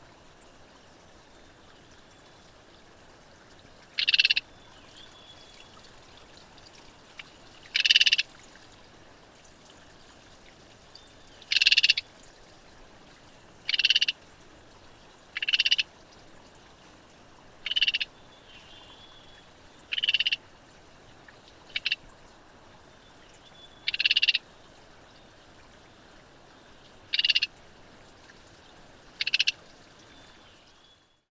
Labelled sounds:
Golden Bush Robin (Tarsiger chrysaeus)
- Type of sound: call